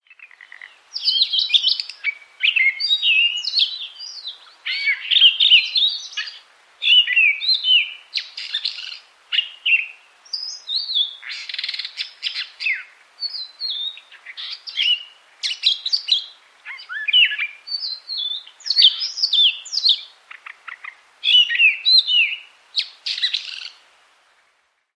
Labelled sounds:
Mocking Cliff Chat (Thamnolaea cinnamomeiventris)
- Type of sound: song
- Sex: male
- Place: Assegaai Trails, Grahamstown, Western District, Eastern Cape, South Africa
- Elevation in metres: 260
- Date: 2021-06-09 10:53
- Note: Calling from a large dead tree alongside a cliff. Mimicry includes Cape Longclaw, Rufous-naped Lark, Cape Rock Thrush and more. There is another bird singing from an adjacent cliff